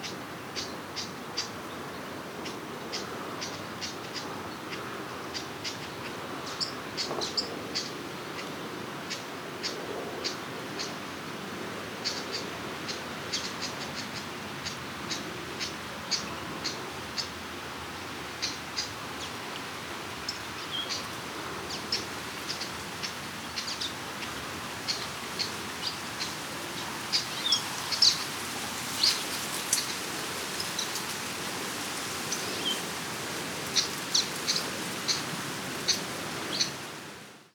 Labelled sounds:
Eurasian Reed Warbler (Acrocephalus scirpaceus)
- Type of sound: call